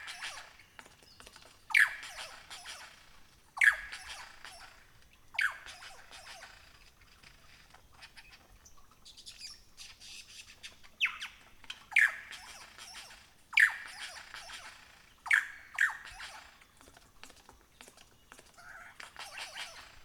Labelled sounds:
Superb Lyrebird (Menura novaehollandiae)